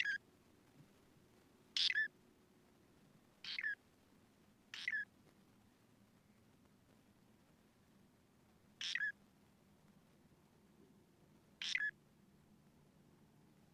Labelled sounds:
Great Grey Shrike (Lanius excubitor)
- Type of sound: song